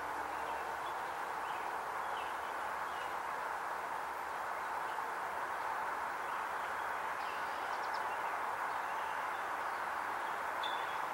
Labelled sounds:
Red-winged Blackbird (Agelaius phoeniceus)